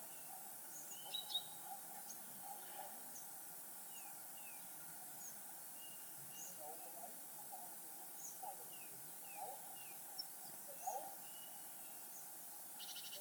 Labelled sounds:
Hawfinch (Coccothraustes coccothraustes)
- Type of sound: call